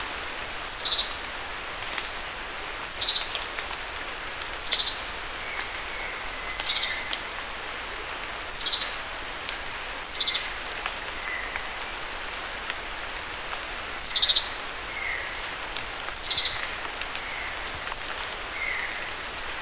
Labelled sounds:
Mountain Wren (Troglodytes solstitialis)
- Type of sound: call
- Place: San Isidro lodge, Napo, Ecuador
- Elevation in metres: 1800
- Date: 2006-02-20 09:30